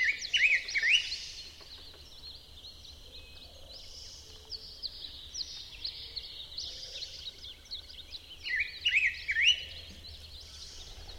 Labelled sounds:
Yellow Grosbeak (Pheucticus chrysopeplus)
- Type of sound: song